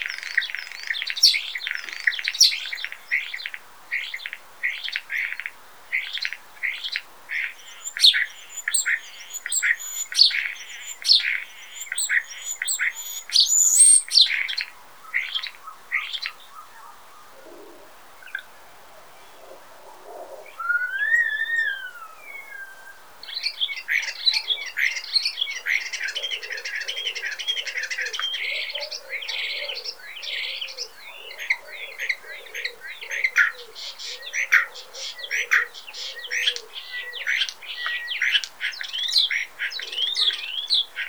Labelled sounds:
Common Starling (Sturnus vulgaris)